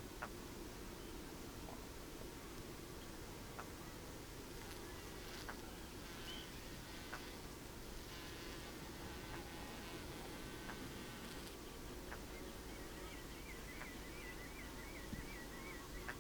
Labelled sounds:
Willow Ptarmigan (Lagopus lagopus)